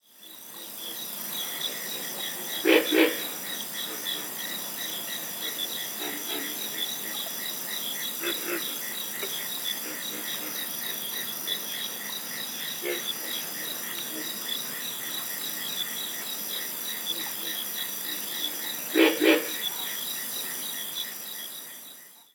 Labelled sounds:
Pig Frog (Aquarana grylio)
- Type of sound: advertisement call
- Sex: male
- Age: adult
- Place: Miami, Miami-Dade County, Florida, United States
- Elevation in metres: 0
- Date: 2018-05-18 18:48
- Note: Some EQ and notch filtering to remove loud insects